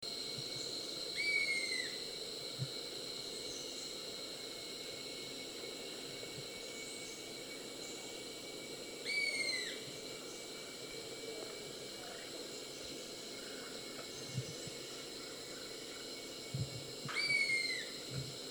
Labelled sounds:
Black-and-yellow Broadbill (Eurylaimus ochromalus)
- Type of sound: call
- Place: Rainforest Discovery Center, Sepilok, Sabah, Borneo, Malaysia
- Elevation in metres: 20
- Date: 2014-09-16 07:00